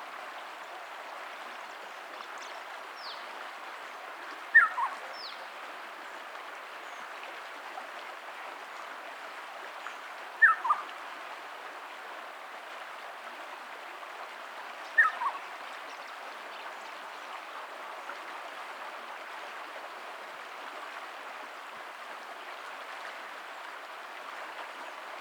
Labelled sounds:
Black-headed Oriole (Oriolus larvatus)
- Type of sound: song